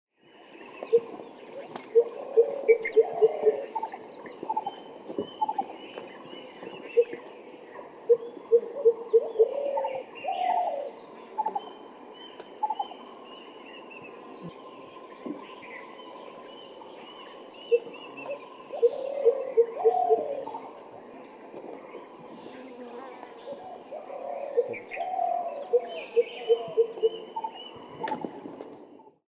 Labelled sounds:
Lesser Coucal (Centropus bengalensis)
- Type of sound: song
- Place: Manas National Park, Assam, India
- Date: 2018-04-09 18:00